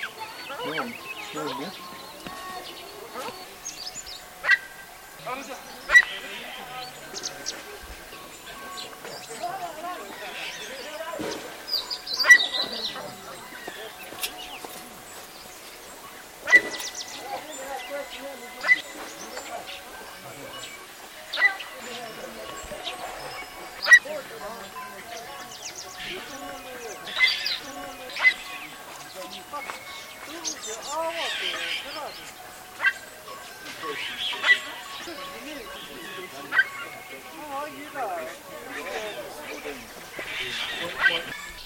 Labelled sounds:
Tibetan Eared Pheasant (Crossoptilon harmani)